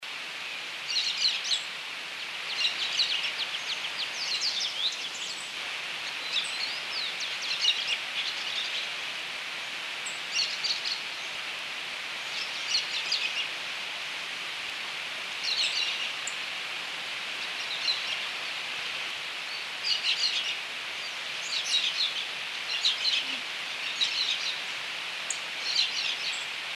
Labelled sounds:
Yellow-chevroned Parakeet (Brotogeris chiriri)
- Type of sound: call
- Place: Rio Mizque, Saipina, Santa Cruz, Bolivia
- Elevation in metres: 1400
- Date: 2021-02-26 17:50
- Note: DCB 832-4